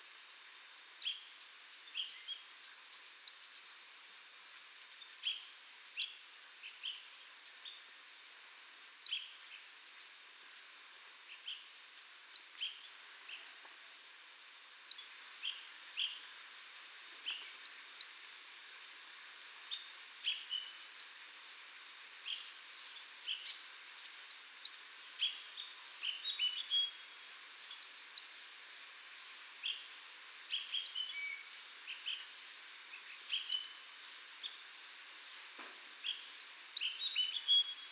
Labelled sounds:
Grey-chinned Minivet (Pericrocotus solaris)
- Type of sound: call
- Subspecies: griseogularis
- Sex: male
- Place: Pak Sha O, Sai Kung District, New Territories, Hong Kong, China
- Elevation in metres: 70
- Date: 2018-02-24 07:00
- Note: Evergreen broadleaf secondary forest edge. Normalised, 12dB HP 1kHz